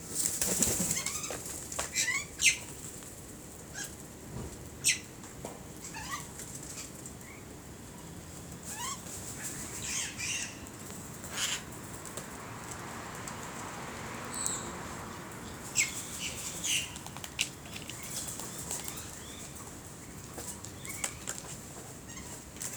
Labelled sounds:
Common Myna (Acridotheres tristis)
- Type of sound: song